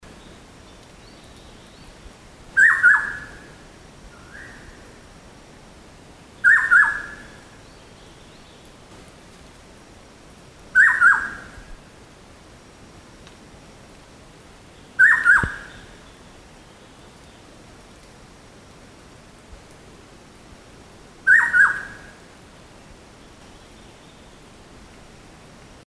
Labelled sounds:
Grey-sided Scimitar Babbler (Erythrogenys swinhoei)
- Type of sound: call
- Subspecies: swinhoei
- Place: Pheasant Valley, Wuyuan, Jiangxi Province, China
- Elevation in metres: 120
- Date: 2011-05-27 08:29